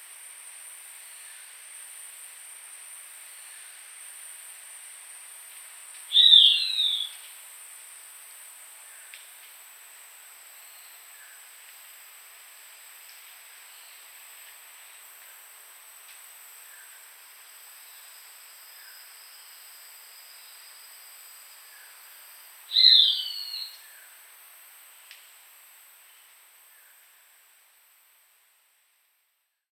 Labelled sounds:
Roadside Hawk (Rupornis magnirostris)
- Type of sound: song